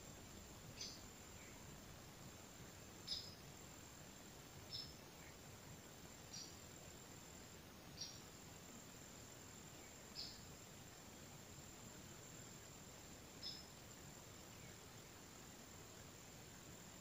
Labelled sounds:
Veery (Catharus fuscescens)
- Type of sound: call
- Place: Woodhull Township (near Laingsburg), Shiawassee County, Michigan, United States
- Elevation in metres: 260
- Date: 2017-08-05 17:00
- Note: bottomland hardwood understory